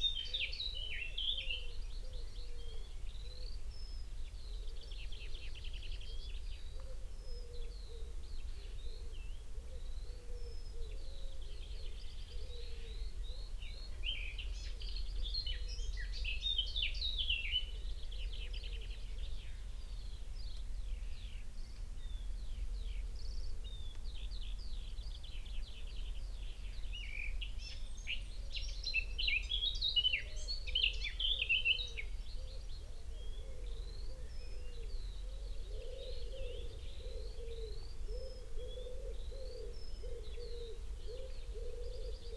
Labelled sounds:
Eurasian Blackcap (Sylvia atricapilla)
- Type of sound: song